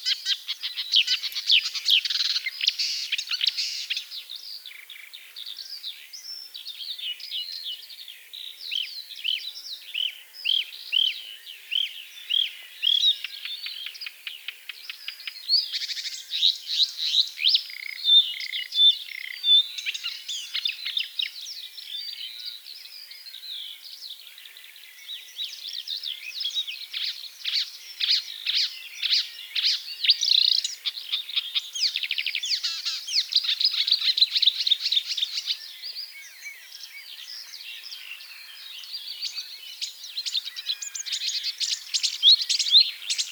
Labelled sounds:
Marsh Warbler (Acrocephalus palustris)